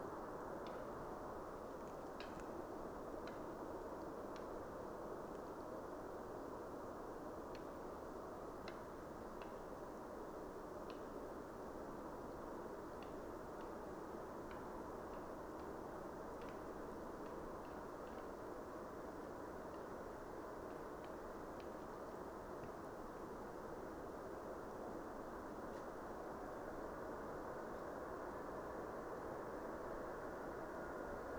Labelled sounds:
Long-eared Owl (Asio otus)
- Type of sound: wing clapping
- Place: Stöcke, Umeå, Västerbottens län, Sweden
- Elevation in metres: 40
- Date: 2018-04-19 21:30